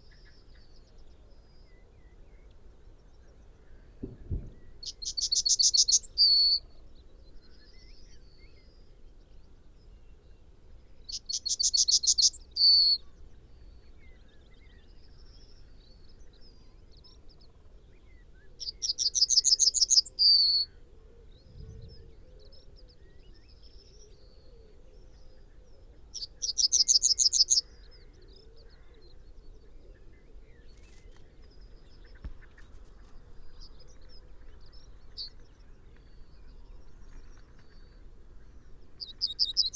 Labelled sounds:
Yellowhammer (Emberiza citrinella)
- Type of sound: song